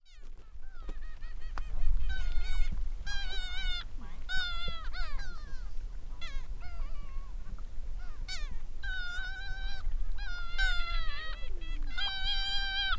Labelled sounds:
Sooty Gull (Ichthyaetus hemprichii)
- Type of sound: alarm call, flight call
- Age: adult
- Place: Sharma, Duba, Tabuk Province, Saudi Arabia
- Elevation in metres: 0
- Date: 2023-03-17 10:00
- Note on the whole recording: Location given is not the exact location where the recording was made, but the general area is correct. Ten birds on small island, calling, then flying across to main island where adult Brown Booby had just regurgitated to chick and bursts of calling again